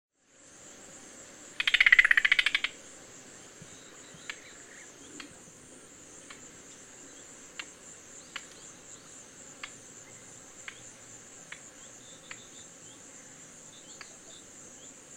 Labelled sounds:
Yellow-crowned Gonolek (Laniarius barbarus)
- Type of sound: call
- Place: Janjanbureh, Janjanbureh, Central River, Gambia
- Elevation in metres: 10
- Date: 2018-06-22 18:30